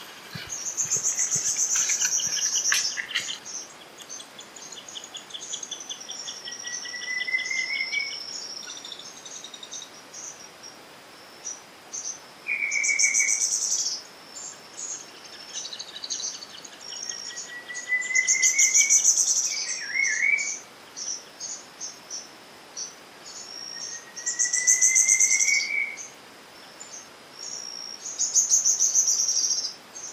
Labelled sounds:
Pallid Spinetail (Cranioleuca pallida)
- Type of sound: call, song
- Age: adult
- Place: Serra da Bocaina, São José do Barreiro, São Paulo, Brazil
- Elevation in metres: 1300
- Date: 2021-09-24 15:48